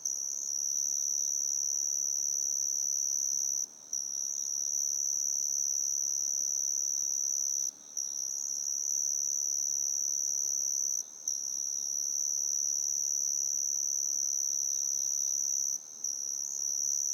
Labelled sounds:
Polionemobius taprobanense
- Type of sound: calling song